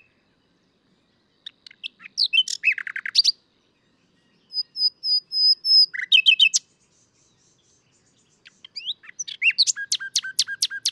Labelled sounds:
Common Nightingale (Luscinia megarhynchos)
- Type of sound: song